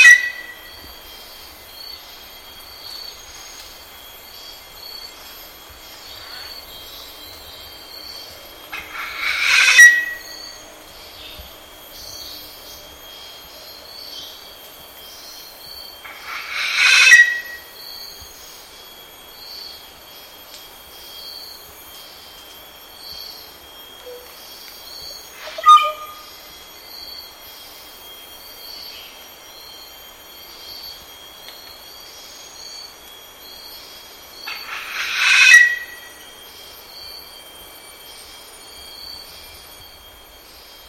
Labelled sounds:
Malayan Black Magpie (Platysmurus leucopterus)